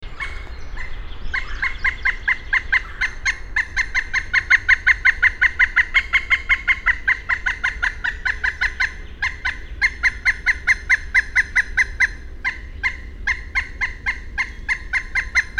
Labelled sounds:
Pileated Woodpecker (Dryocopus pileatus)
- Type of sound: call
- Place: Lowell Park, Dixon, Lee County, Illinois, United States
- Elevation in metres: 240
- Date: 2019-06-08 06:53